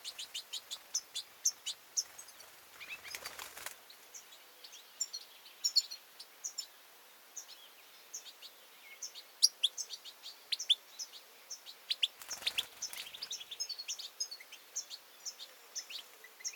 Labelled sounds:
European Goldfinch (Carduelis carduelis)